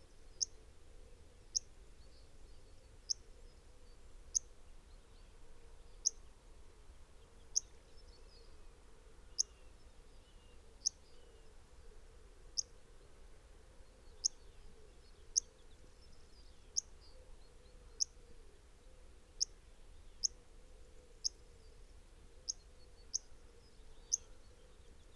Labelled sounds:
Corn Bunting (Emberiza calandra)
- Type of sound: call